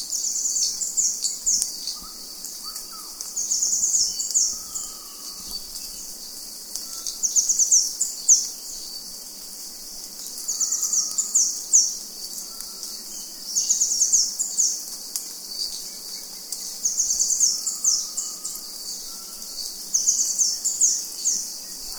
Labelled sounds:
Rufous-headed Tanager (Hemithraupis ruficapilla)
- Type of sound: song